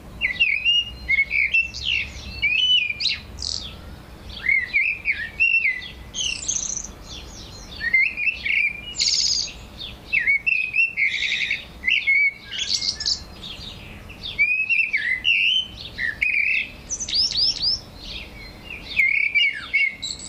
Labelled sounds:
Common Blackbird (Turdus merula)
- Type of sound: song